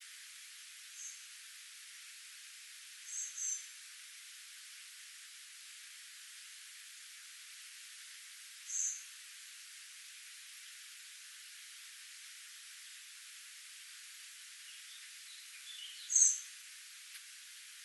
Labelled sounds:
Common Blackbird (Turdus merula)
- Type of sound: call
- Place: Stadtwald Augsburg, WEST OF LANGES GERÄUMT, Germany
- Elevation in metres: 500
- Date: 2015-07-19 08:00